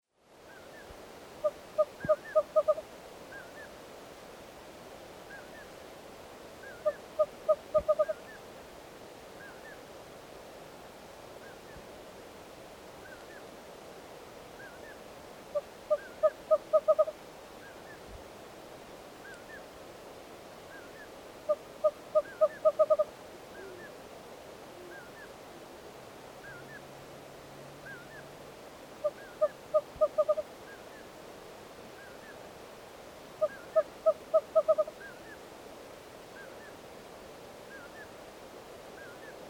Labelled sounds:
Western Screech Owl (Megascops kennicottii)
- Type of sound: song
- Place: Granite Reef, Maricopa County, Arizona, United States
- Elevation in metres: 400
- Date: 2009-05-04 21:50
- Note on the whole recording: After whistled imitation. Habitat: light palo verde-mesquite woodland with creosote